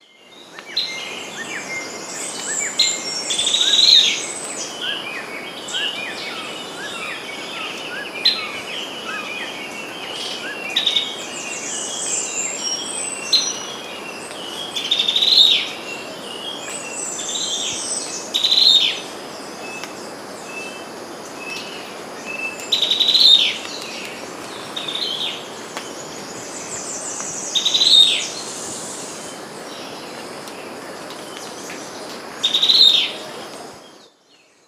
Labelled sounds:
Tawny-chested Flycatcher (Aphanotriccus capitalis)
- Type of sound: song
- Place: Reserva El Copal, Cartago, Costa Rica
- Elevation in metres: 1000
- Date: 2019-08-28 07:00